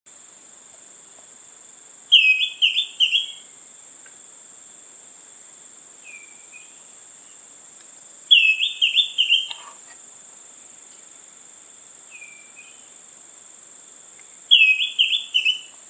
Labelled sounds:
Greenish Schiffornis (Schiffornis virescens)
- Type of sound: song
- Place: Silvânia, Goiás, Floresta Nacional de Silvânia., Brazil
- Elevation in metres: 950
- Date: 2017-11-22 15:22